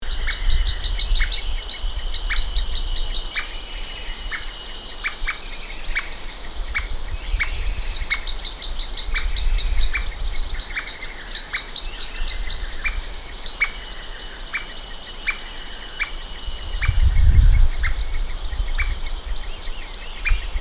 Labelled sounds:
Great Spotted Woodpecker (Dendrocopos major)
- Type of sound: call
- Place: Parrotbill Hike Tang Jia He Reserve, Sichuan, China
- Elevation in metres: 2100
- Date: 2014-06-01 12:00